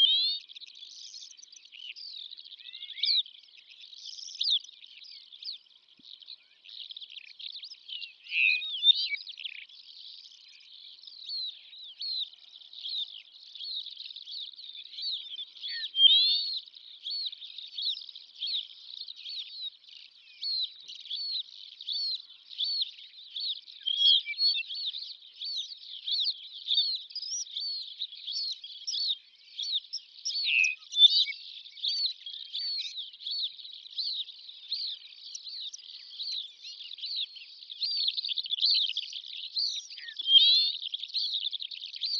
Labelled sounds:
Dupont's Lark (Chersophilus duponti)
- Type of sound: song